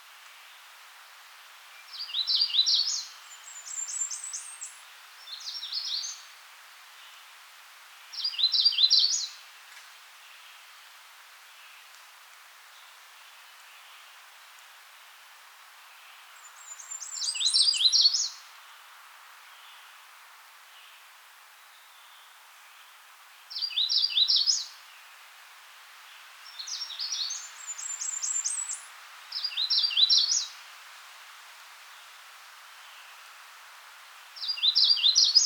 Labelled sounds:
Magnolia Warbler (Setophaga magnolia)
- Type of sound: song